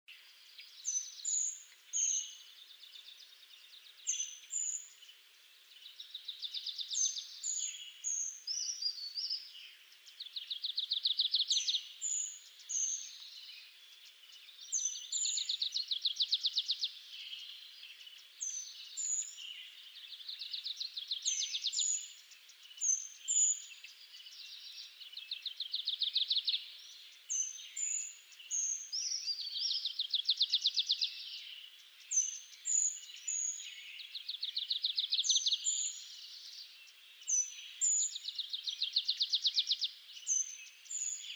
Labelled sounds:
Brown Creeper (Certhia americana)
- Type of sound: song
- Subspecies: albescens
- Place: Rucker Canyon, Chiricahua Mountains, United States
- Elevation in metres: 1800
- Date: 2015-05-31 05:17
- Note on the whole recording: Individual No 1, 3rd recording of it; interval shortened at 1:24 and 2:30